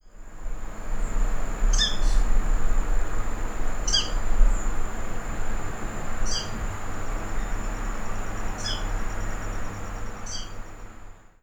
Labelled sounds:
Mouse-colored Tapaculo (Scytalopus speluncae)
- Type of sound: call
- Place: Praia Grande, Praia Grande, Santa Catarina, Brazil
- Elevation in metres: 800
- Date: 2016-03-16 10:12
- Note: ID 100% certain; filter: noise reduction and amplify (+4.0 dB); Atlantic semideciduous forest; 8m from mic. Recorded with ZOOM H5n and Sennheiser ME66 shotgun mic